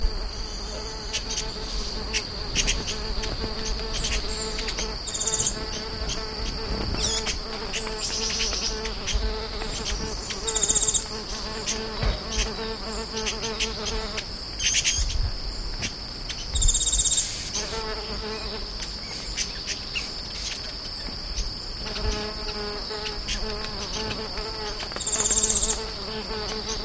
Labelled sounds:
Short-tailed Parrotbill (Neosuthora davidiana)
- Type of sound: call
- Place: (Tam Dao), Vietnam
- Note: Previously published on AVoCet as AV5387. Certainty: 100%. ID determined by: not specifically indicated; recordist normally sees birds recorded and indicates if any question. GPS: xeno-canto. the short, high-pitched slightly insectlike trill Recorded October 14-19, 1997